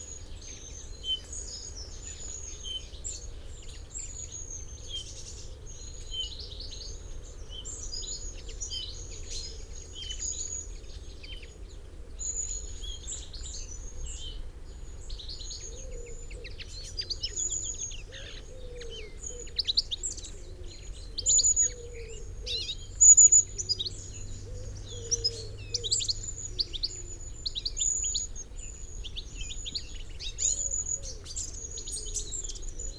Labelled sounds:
Eurasian Bullfinch (Pyrrhula pyrrhula)
- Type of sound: call
- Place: Ryedale District (near Helperthorpe), North Yorkshire, England, United Kingdom
- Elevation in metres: 80
- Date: 2011-08-14 07:21
- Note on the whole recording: Bullfinch call soundscape ... not filtered ... parabolic